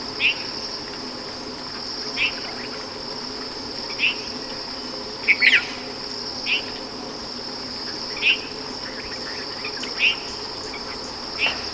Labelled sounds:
Red-vented Bulbul (Pycnonotus cafer)
- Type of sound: call, song
- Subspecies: haemorrhousus
- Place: Sigiriya forest, Sri Lanka
- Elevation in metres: 200
- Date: 2014-12-11 06:30